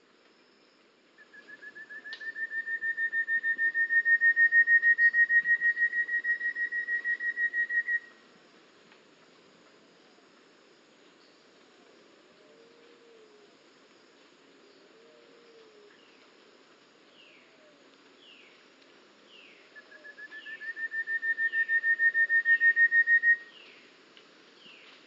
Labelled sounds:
Shining Flycatcher (Myiagra alecto)
- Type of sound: song
- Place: Foli, Halmahera, Indonesia
- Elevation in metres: 120
- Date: 2017-07-07 07:30